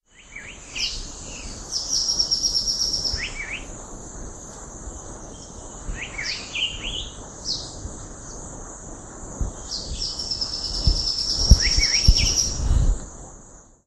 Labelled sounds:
Sulphur-billed Nuthatch (Sitta oenochlamys)
- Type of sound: call, song
- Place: Mount Kanlaon, Negros, Philippines
- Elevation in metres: 2300
- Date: 2012-03-14 14:30